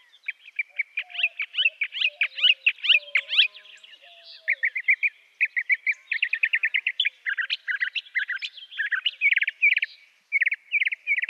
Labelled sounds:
Northern Mockingbird (Mimus polyglottos)
- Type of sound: song